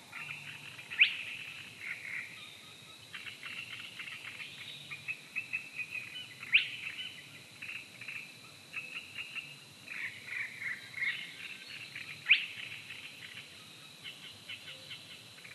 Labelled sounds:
Great Reed Warbler (Acrocephalus arundinaceus)
- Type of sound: song